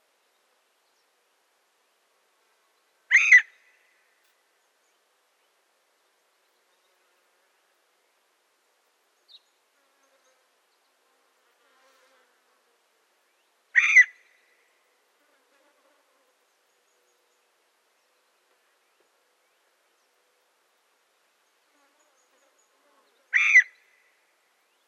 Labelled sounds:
Scaled Quail (Callipepla squamata)